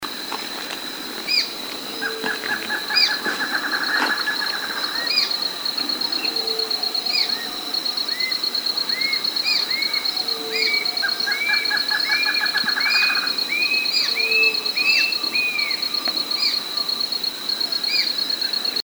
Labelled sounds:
Silvery-flanked Antwren (Myrmotherula luctuosa)
- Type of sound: call
- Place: Rio Doce State Forest Park, Minas Gerais, Brazil
- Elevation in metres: 260
- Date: 1998-10-25 07:05
- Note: humid forest - low down in dense undergrowth